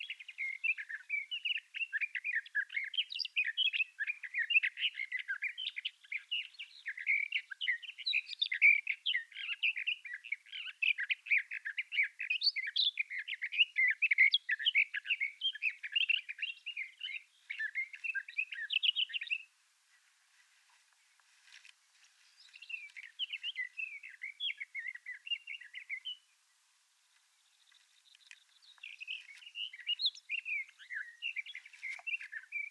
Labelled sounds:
Sage Thrasher (Oreoscoptes montanus)
- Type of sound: song